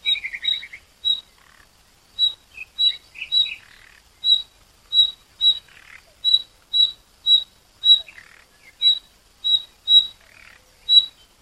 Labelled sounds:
Common Nightingale (Luscinia megarhynchos)
- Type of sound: call